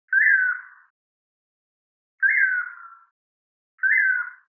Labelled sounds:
Long-tailed Manakin (Chiroxiphia linearis)
- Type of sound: song
- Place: Santa Rosa National Park, Costa Rica